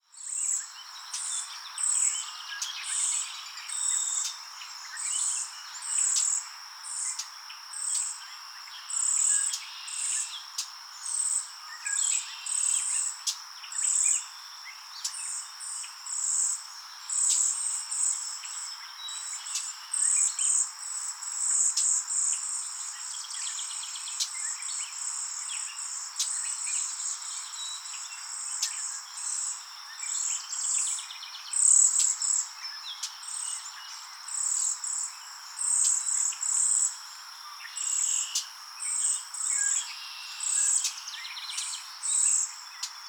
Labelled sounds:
Cedar Waxwing (Bombycilla cedrorum)
- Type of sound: begging call
- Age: juvenile
- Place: Exton Park, Chester, Pennsylvania, United States
- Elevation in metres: 100
- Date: 2013-07-13 07:30
- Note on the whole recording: Calls heard from stand of willows surrounded by cattails and phragmites at the edge of a small lake. Adult bird seen repeatedly entering same area of foliage, presumably feeding young. Same as XC142478. Olympus LS-10S with wind jammer; high pass filter